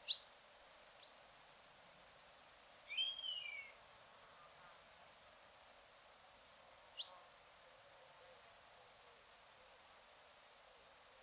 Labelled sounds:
European Honey Buzzard (Pernis apivorus)